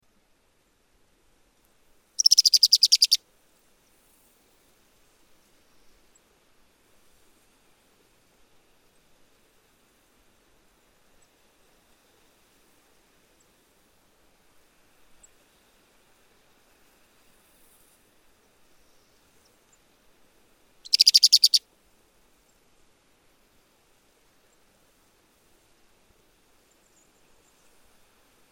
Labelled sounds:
White-throated Earthcreeper (Upucerthia albigula)
- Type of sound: song
- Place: Putre, XV Region, Chile
- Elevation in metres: 3500
- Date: 2011-11-21 07:30